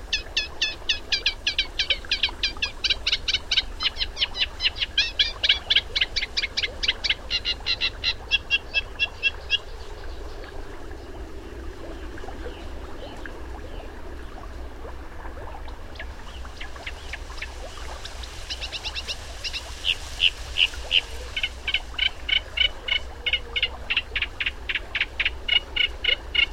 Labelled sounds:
Eurasian Reed Warbler (Acrocephalus scirpaceus)